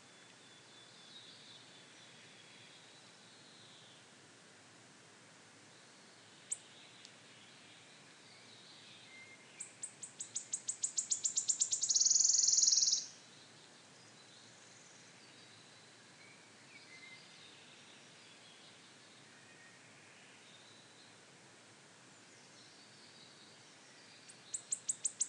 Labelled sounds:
Wood Warbler (Phylloscopus sibilatrix)
- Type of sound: song